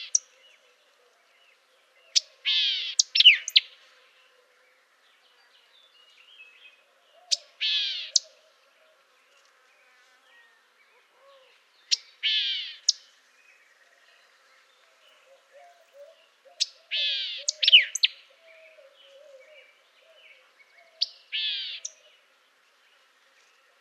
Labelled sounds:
White-eyed Vireo (Vireo griseus)
- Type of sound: song